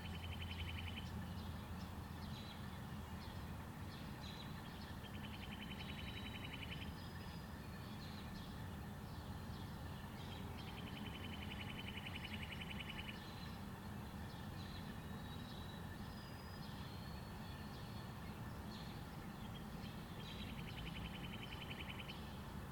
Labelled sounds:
Northern Cardinal (Cardinalis cardinalis)
- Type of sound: dawn song